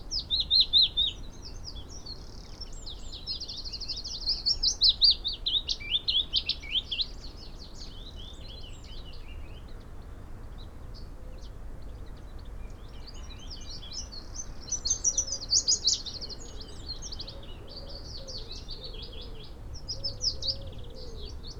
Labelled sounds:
Willow Warbler (Phylloscopus trochilus)
- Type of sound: song